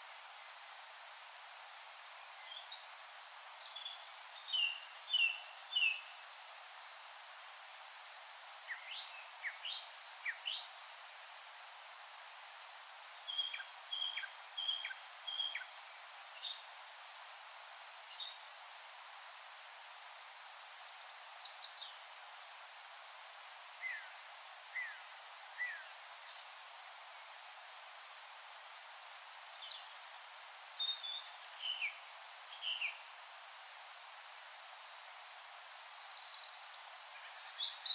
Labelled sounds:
Song Thrush (Turdus philomelos)
- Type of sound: song